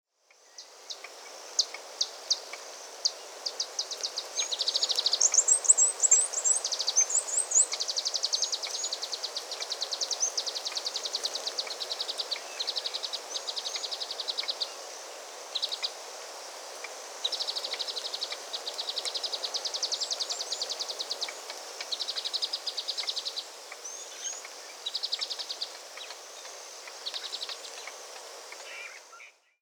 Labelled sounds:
Marico Sunbird (Cinnyris mariquensis)
- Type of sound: call, song
- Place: Manyeleti Game Reserve, South Africa
- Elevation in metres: 360
- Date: 2023-09-01 07:00